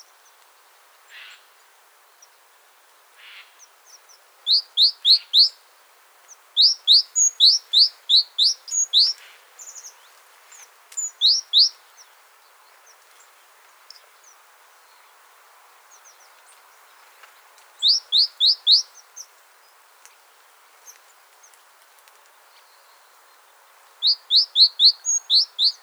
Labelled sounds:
Great Tit (Parus major)
- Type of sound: call